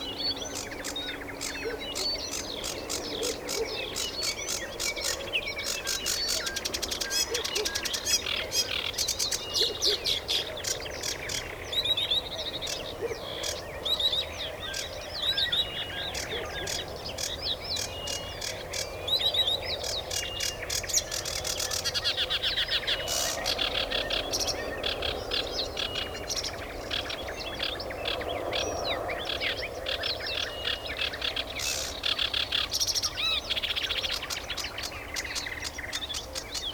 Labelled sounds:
Sedge Warbler (Acrocephalus schoenobaenus)
- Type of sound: song